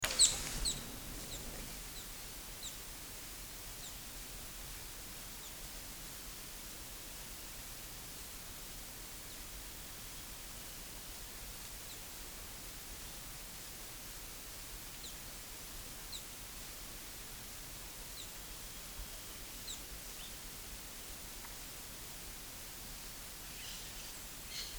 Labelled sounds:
Long-billed Starthroat (Heliomaster longirostris)
- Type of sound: call
- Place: Cristalino Jungle Lodge, MT, Brazil
- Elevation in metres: 240
- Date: 2004-06-05
- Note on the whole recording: Previously published on AVoCet as AV10133. Certainty: 100%. ID determined by: seen. Age: GPS: Google Earth